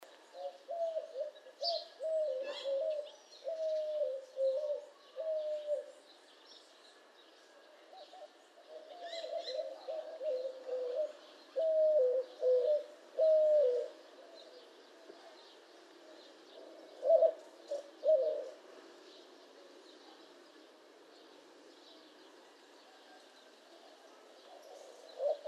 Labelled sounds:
White-winged Dove (Zenaida asiatica)
- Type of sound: song
- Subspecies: mearnsi
- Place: Alamos, Sonora, Mexico
- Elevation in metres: 300
- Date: 2018-07-21 13:05